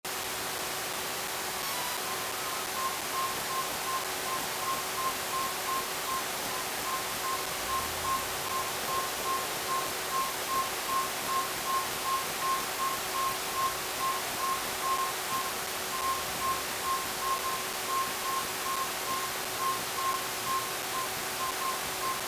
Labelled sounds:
Northern Saw-whet Owl (Aegolius acadicus)
- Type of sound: duet
- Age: adult
- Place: Kitimat-Stikine B, Kitimat-Stikine, British Columbia, Canada
- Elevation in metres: 320
- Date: 2021-03-22 21:30